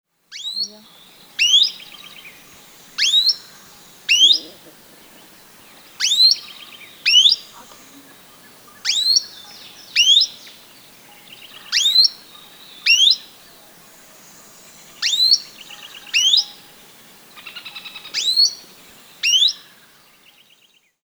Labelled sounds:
Ochre-cheeked Spinetail (Synallaxis scutata)
- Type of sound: canto
- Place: Fazenda Boa Sorte, Brazil
- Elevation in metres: 530
- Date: 2018-03-29 06:45